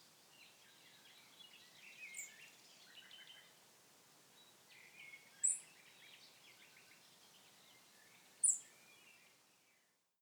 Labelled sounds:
Spotted Flycatcher (Muscicapa striata)
- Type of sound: song